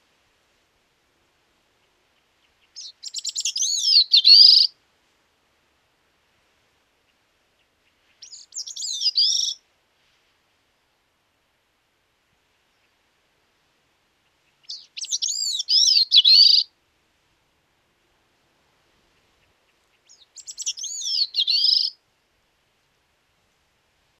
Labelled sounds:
Bicknell's Thrush (Catharus bicknelli)
- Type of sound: song